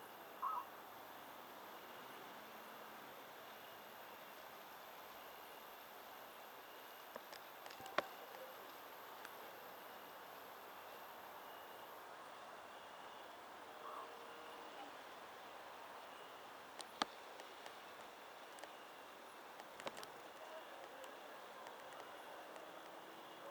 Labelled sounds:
Eurasian Bittern (Botaurus stellaris)
- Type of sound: nocturnal flight call